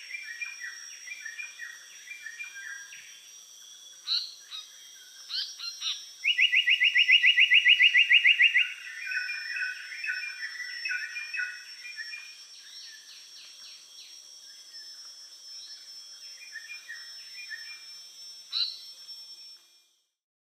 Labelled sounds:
Blyth's Paradise Flycatcher (Terpsiphone affinis)